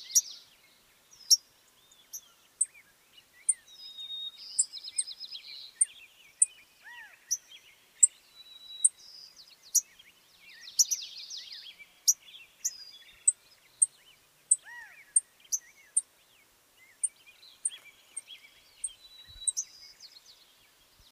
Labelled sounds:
White-crowned Sparrow (Zonotrichia leucophrys)
- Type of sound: call